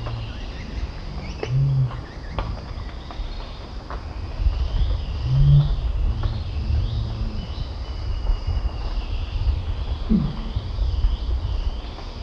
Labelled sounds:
Razor-billed Curassow (Mitu tuberosum)
- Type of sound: song